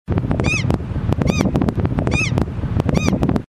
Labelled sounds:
Andean Gull (Chroicocephalus serranus)
- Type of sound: call
- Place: Parque Nacional Cayambe Coca - Laguna San Marcos, Ecuador
- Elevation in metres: 3500
- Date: 2012-08-15 17:30
- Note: One single bird in the border of the lake